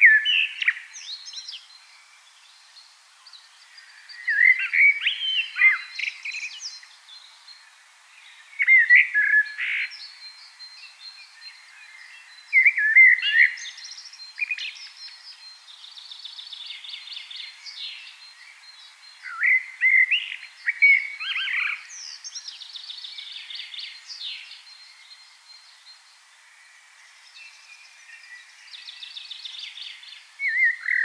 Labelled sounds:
Common Blackbird (Turdus merula)
- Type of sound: song